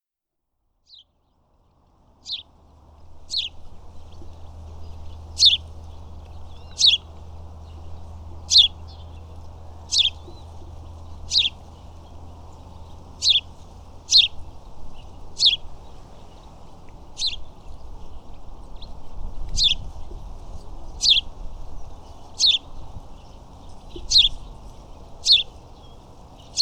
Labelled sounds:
Italian Sparrow (Passer italiae)
- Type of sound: song
- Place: Cassano all'Ionio, Province of Cosenza, Calabria, Italy
- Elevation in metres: 0
- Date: 2022-02-25 08:49